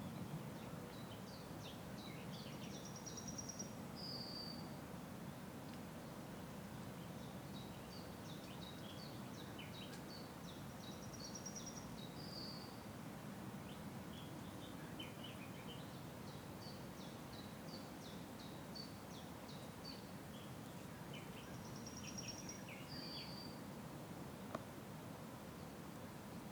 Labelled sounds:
Yellowhammer (Emberiza citrinella)
- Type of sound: song